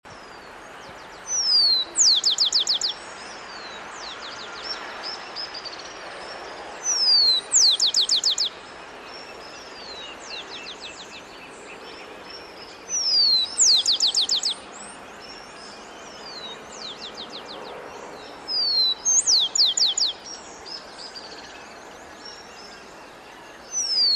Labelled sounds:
Rufous-collared Sparrow (Zonotrichia capensis)
- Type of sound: song
- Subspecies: costaricensis
- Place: Parque Universitario (PUEAR), Universidad Nacional de Loja, Loja, Ecuador
- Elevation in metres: 2300
- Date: 2012-05-12 06:15